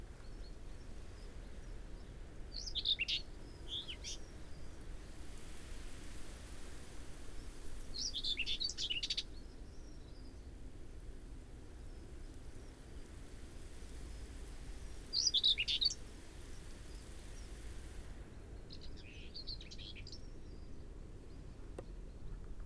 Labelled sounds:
Common Whitethroat (Curruca communis)
- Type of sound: song
- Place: Ryedale District (near West Heslerton), North Yorkshire, England, United Kingdom
- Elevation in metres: 170
- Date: 2017-05-03 07:10